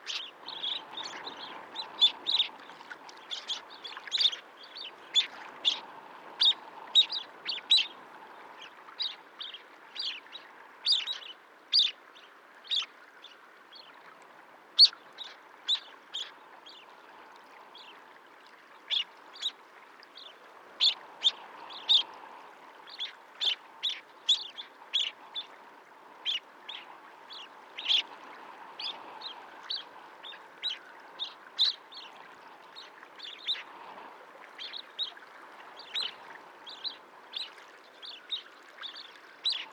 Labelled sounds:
Aleutian Tern (Onychoprion aleuticus)
- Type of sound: call